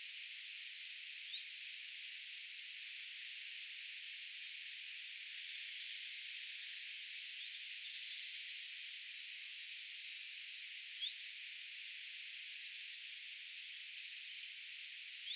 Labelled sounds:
Eurasian Blue Tit (Cyanistes caeruleus)